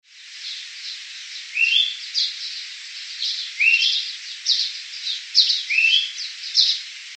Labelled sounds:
Micronesian Myzomela (Myzomela rubratra)
- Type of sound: call
- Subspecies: asuncionis
- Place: Saipan, Northern Mariana Islands, Micronesia
- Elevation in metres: 220